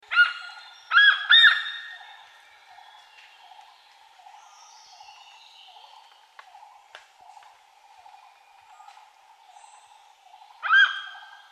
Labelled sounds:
Austen's Brown Hornbill (Anorrhinus austeni)
- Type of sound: call
- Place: Cuc Phuong National Park, Vietnam
- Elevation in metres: 500
- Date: 2010-03-18